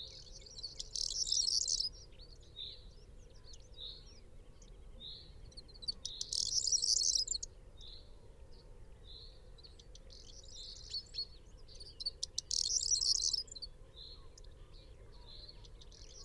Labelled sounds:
Corn Bunting (Emberiza calandra)
- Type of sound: song